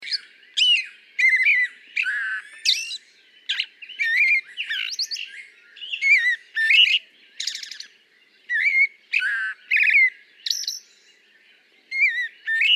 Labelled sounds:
Rufous-backed Thrush (Turdus rufopalliatus)
- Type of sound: song
- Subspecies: rufopalliatus
- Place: Cañón Cieneguilla, Alamos, Sonora, MX, Mexico
- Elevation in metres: 400
- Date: 2019-07-25 05:20
- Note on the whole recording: more in the background, probably incl. No 3 (XC504456); primary bird moved farther away after 3:20, merging more into the background chorus); a.k.a. T. r. grisior